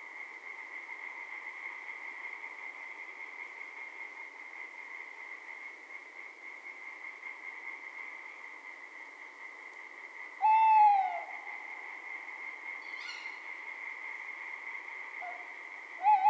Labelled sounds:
Tawny Owl (Strix aluco)